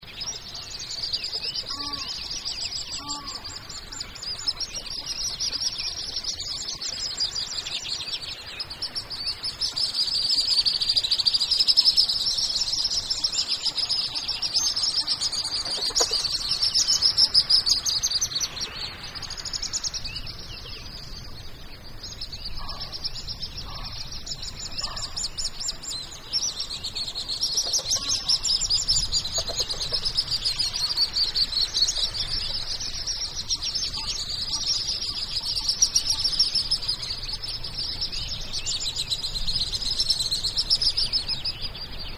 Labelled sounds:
Alpine Swift (Tachymarptis melba)
- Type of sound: call
- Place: Hoedspruit, South Africa
- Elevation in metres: 520
- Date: 2010-07-24 09:00
- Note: Flock of min 100 birds feeding low over dam